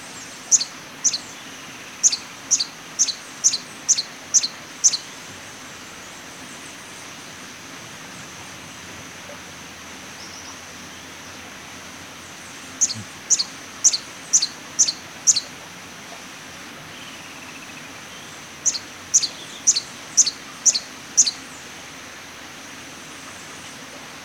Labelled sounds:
Brown Violetear (Colibri delphinae)
- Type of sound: song